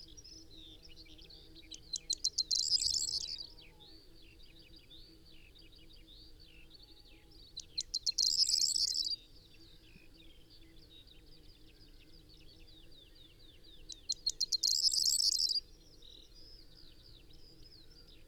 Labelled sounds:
Corn Bunting (Emberiza calandra)
- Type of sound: song